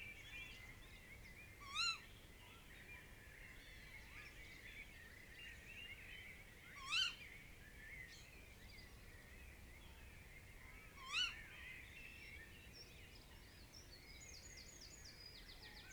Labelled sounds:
Little Owl (Athene noctua)